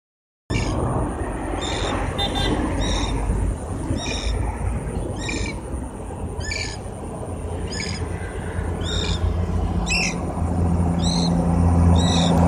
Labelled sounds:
Grey-headed Swamphen (Porphyrio poliocephalus)
- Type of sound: alarm call
- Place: OMR - Medavakkam Toll Gate (near Chennai), Kanchipuram, Tamil Nadu, India
- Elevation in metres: 0
- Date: 2017-08-27 08:00
- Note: A bird foraging among a group started giving out the call on my approach